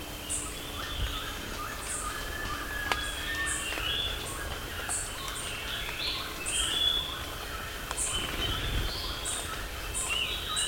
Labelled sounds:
Chestnut Wood Quail (Odontophorus hyperythrus)